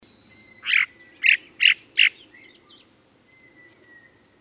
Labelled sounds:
Chalk-browed Mockingbird (Mimus saturninus)
- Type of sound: call
- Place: Agua Fria Road, Chapada dos Guimaraes, MT, Brazil
- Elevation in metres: 300
- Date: 2000-08-30 07:58